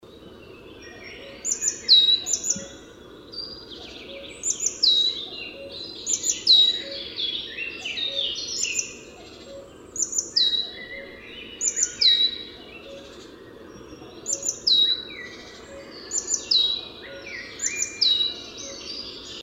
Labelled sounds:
Great Tit (Parus major)
- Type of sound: alarm call, call
- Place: Wielkopolski National Park, Wielkopolskie Voivodeship, Poland
- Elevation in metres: 90
- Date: 2014-05-20 08:00
- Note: habitat: temperate deciduous forest edge in agricultural landscape behaviour: pair of birds seen on a dried oak tree, nest hole probably in close range